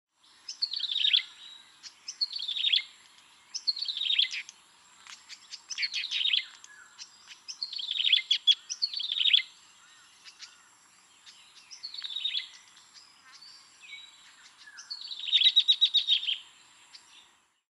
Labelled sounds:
Yellow-bellied Prinia (Prinia flaviventris)
- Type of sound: song
- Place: Kuala Selangor, Selangor, Malaysia
- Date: 2014-06-09 08:30